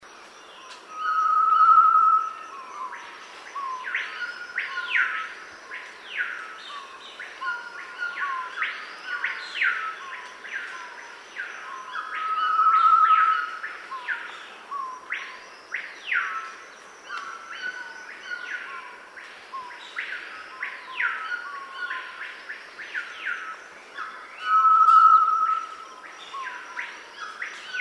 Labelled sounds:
Grey Tinamou (Tinamus tao)
- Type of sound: song, tremolo song
- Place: Serra dos Carajás. Águas Claras, Brazil
- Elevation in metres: 550
- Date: 2005-10-26 06:48
- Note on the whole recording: terra firme forest - same bird as recorded in XC345319